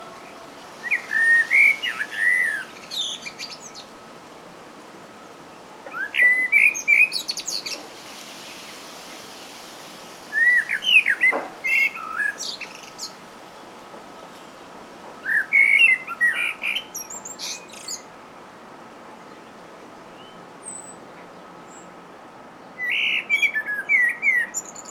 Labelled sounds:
Common Blackbird (Turdus merula)
- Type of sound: song
- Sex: male
- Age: adult
- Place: Arrondissement de Poitiers (near Poitiers), Vienne, Nouvelle-Aquitaine, France
- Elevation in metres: 110
- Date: 2023-05-25 08:30